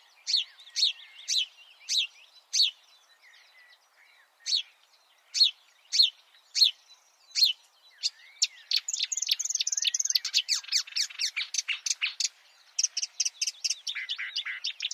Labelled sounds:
Marsh Warbler (Acrocephalus palustris)
- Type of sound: song